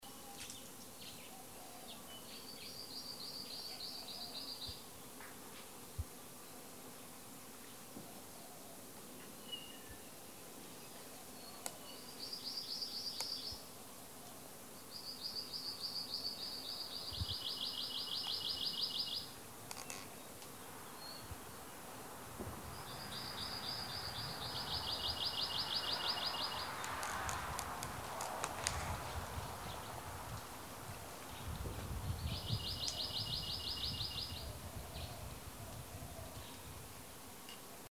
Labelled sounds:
Hawaii Amakihi (Chlorodrepanis virens)
- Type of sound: song
- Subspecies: virens
- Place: Manuka State Park, Kona coast, Hawai'i (Big, United States
- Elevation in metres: 540
- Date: 2007-03-24 16:15